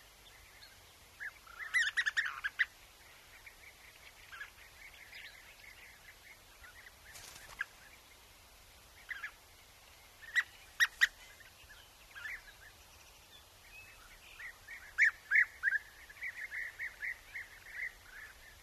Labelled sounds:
European Bee-eater (Merops apiaster)